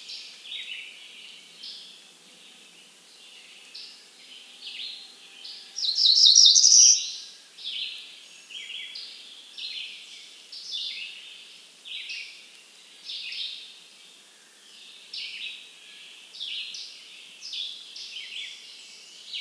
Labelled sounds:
Cerulean Warbler (Setophaga cerulea)
- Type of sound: song